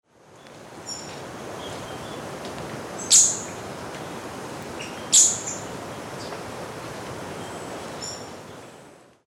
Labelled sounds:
Scaly-throated Foliage-gleaner (Anabacerthia variegaticeps)
- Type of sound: call
- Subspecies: temporalis
- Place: Pichincha: ridge between Río Mindo and Río Nambillo, 3 km SE Mindo, Ecuador
- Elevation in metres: 1600
- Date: 1995-12-04 07:30